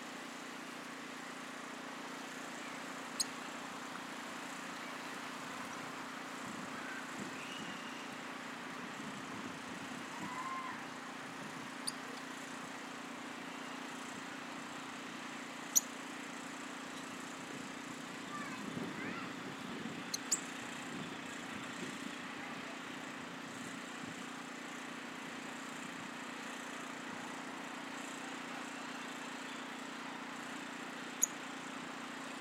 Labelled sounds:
Rosy-faced Lovebird (Agapornis roseicollis)
- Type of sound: call